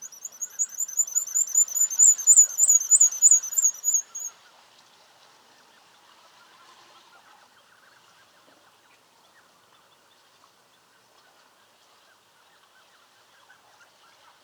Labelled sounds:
Black Guillemot (Cepphus grylle)